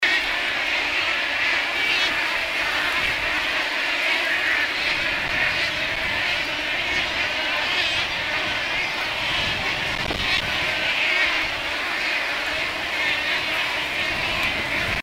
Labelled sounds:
Wood Stork (Mycteria americana)
- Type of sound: call
- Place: Pouratis Pond, Everglades National Park, Miami-Dade Co., Florida, United States
- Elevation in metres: 0
- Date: 2013-04-09 10:30
- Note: From the large breeding colony visible from the parking lot